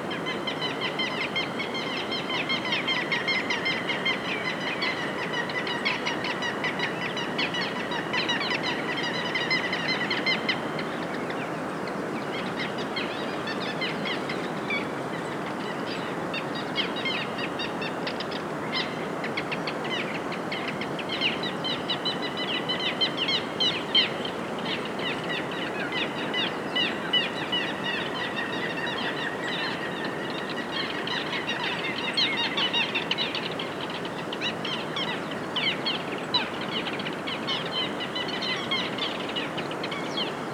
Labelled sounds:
Little Gull (Hydrocoloeus minutus)
- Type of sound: call